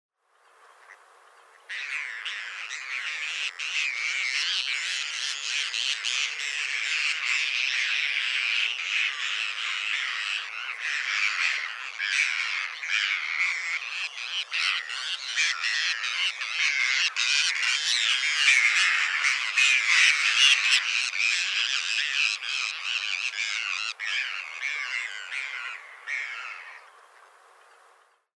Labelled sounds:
Bonaparte's Gull (Chroicocephalus philadelphia)
- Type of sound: flight call
- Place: Parsons Beach Rd, Kennebunk, Maine, United States
- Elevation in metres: 0
- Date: 2012-05-18 15:48
- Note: flock flying over the inlet